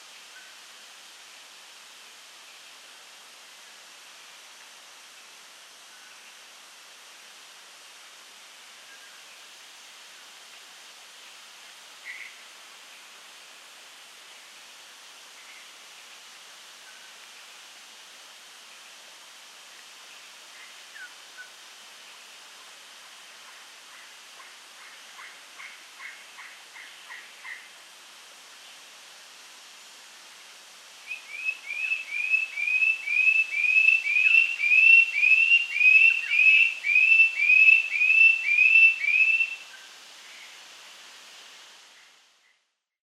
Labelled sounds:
Grey-capped Cicadabird (Edolisoma remotum)